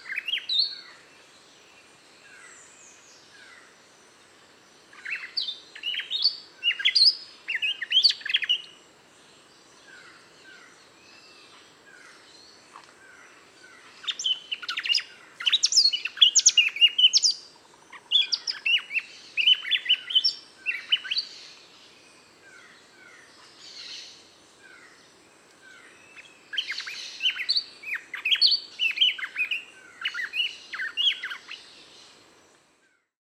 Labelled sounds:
Bay Wren (Cantorchilus nigricapillus)
- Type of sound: song